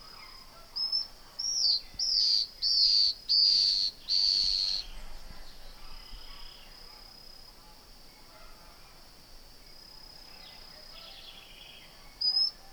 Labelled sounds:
Scaled Antbird (Drymophila squamata)
- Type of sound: song